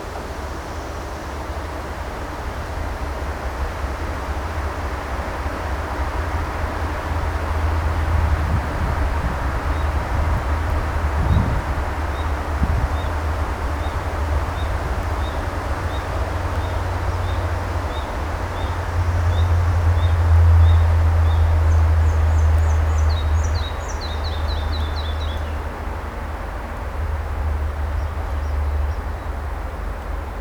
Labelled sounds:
Red-breasted Flycatcher (Ficedula parva)
- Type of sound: song